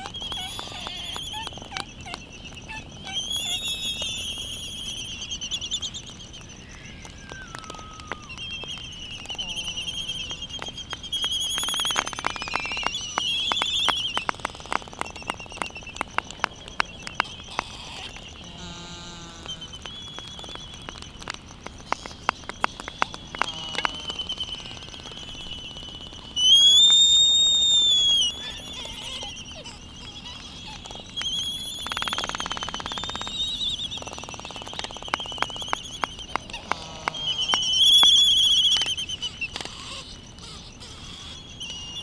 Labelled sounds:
Laysan Albatross (Phoebastria immutabilis)